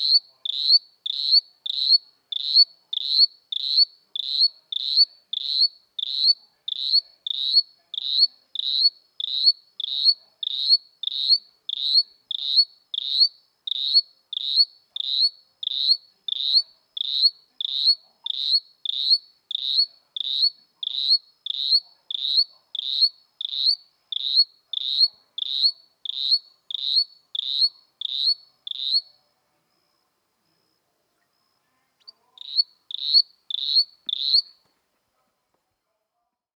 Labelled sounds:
Dalat Bush Warbler (Locustella idonea)
- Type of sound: song